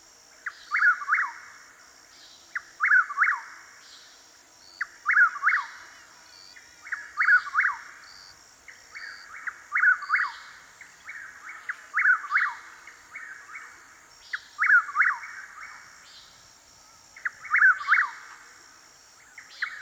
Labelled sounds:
Chuck-will's-widow (Antrostomus carolinensis)
- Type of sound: song